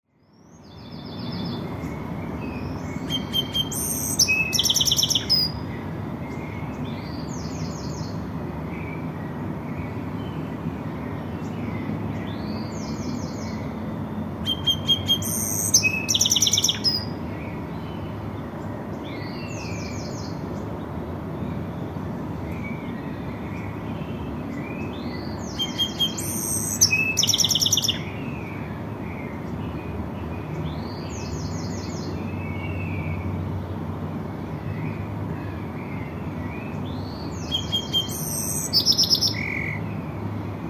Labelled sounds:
Song Sparrow (Melospiza melodia)
- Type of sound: song
- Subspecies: mexicana
- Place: Álvaro Obregón, Ciudad de México, Mexico
- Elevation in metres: 2300
- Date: 2022-03-17 06:20